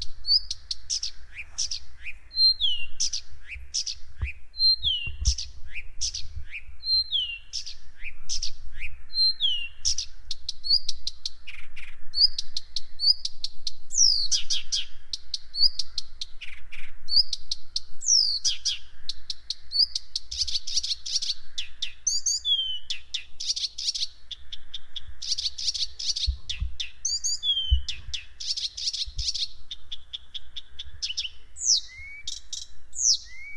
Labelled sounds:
Blyth's Reed Warbler (Acrocephalus dumetorum)